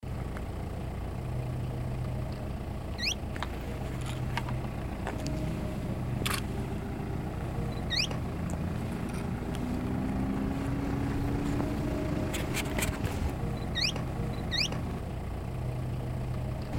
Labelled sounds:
Coastal Miner (Geositta peruviana)
- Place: Peru paracas peru, Peru
- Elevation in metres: 10
- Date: 2012-07-23 8:00